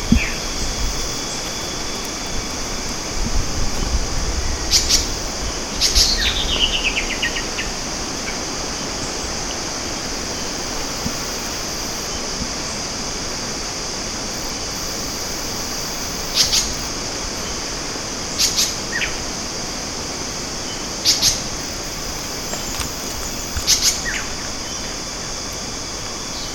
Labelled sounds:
Golden Monarch (Carterornis chrysomela)
- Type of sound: song